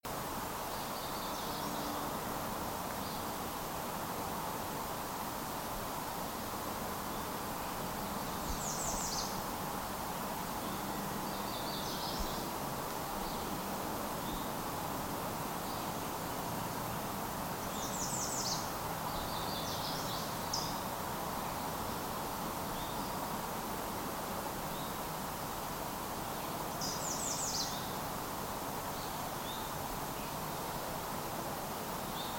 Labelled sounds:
Hooded Warbler (Setophaga citrina)
- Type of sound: call, song
- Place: Double Trouble State Park, Ocean County, New Jersey, United States
- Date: 2019-06-01 19:30
- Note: Distant. Chipped regularly later